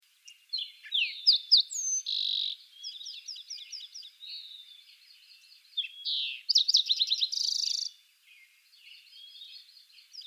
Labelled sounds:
Green-tailed Towhee (Pipilo chlorurus)
- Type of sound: dawn song
- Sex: male
- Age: adult
- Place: Agua Chiquita area, Sacramento Mountains, Otero County, New Mexico, United States
- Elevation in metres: 2900
- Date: 2020-06-19 05:27
- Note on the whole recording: singing from conifer saplings in a regenerating woodland; different from the bird recorded yesterday